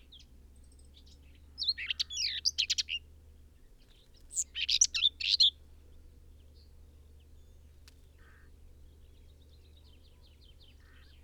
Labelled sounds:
Common Whitethroat (Curruca communis)
- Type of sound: song